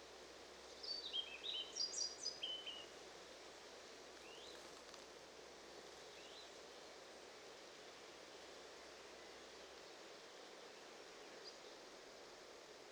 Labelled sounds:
European Pied Flycatcher (Ficedula hypoleuca)
- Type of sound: song